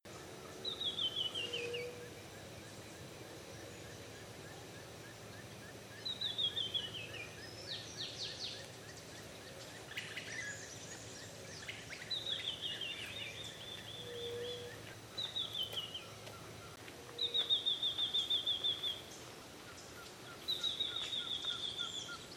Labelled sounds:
Masked Gnatcatcher (Polioptila dumicola)
- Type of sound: song
- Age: adult
- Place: Caturaí-Goiás Rio dos peixes, Brazil
- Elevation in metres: 700
- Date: 2023-05-09 7:02
- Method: in the hand